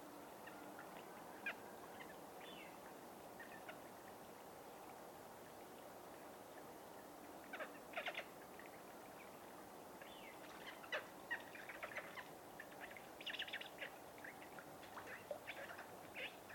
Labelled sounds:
Black-tailed Godwit (Limosa limosa)
- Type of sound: call